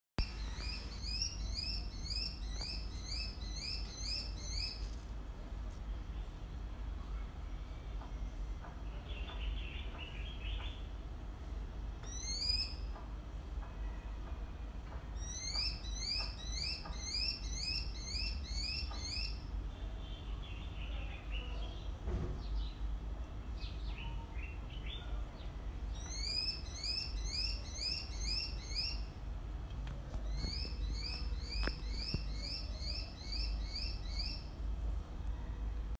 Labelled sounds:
Shikra (Accipiter badius)
- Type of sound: call
- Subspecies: sphenurus
- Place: Freetown, Western Area Urban, Western Area, Sierra Leone
- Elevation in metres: 40
- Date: 2018-10-08 09:30
- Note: This call is slower than others I've recorded. Is it a different species? Different age/sex?